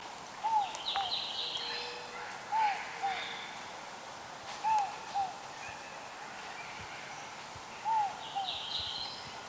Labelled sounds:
Inca Dove (Columbina inca)
- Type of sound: song
- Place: Barranca el Choncho, Jalisco, Mexico
- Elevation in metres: 200
- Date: 2002-03-29 10:00
- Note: ID certainty 100%. (Archiv. tape 143 side B track 41 seq. A)